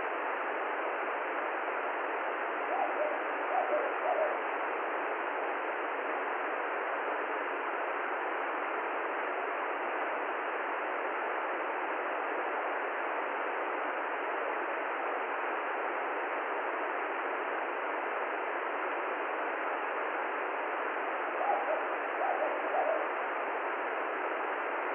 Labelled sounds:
African Wood Owl (Strix woodfordii)
- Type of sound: call